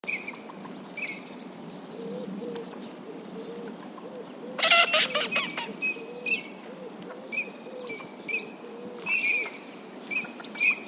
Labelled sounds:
Eurasian Teal (Anas crecca)
- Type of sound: call
- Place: Elfenau, Bern, Switzerland
- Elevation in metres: 550
- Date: 2017-02-17 12:15